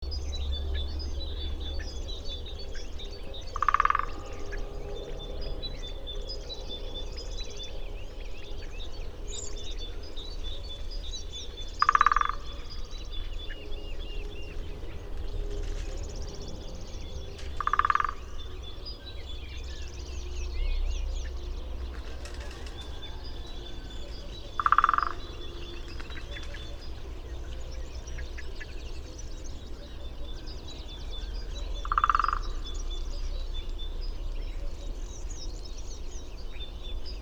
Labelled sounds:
Great Spotted Woodpecker (Dendrocopos major)
- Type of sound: drumming
- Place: Tierra de Trujillo (near Trujillo), Cáceres, Extremadura, Spain
- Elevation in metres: 550
- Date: 2013-03-28 08:00